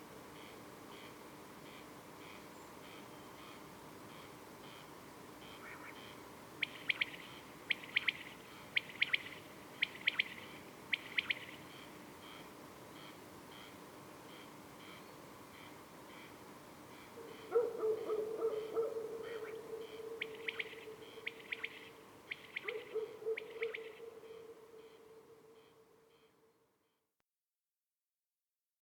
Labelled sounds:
Common Quail (Coturnix coturnix)
- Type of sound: song